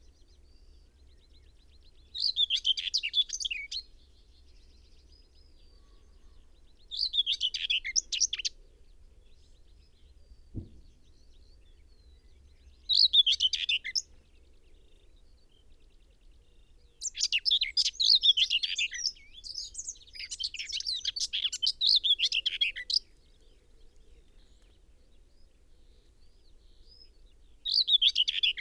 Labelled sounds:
Common Whitethroat (Curruca communis)
- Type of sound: song